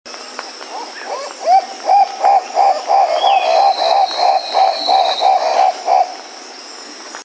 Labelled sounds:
Guinea Turaco (Tauraco persa)
- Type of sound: song
- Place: Obudu Cattle Ranch Nature Reserve, Cross River., Nigeria
- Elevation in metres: 1600
- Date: 2015-04-11 08:10
- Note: Same as XC241765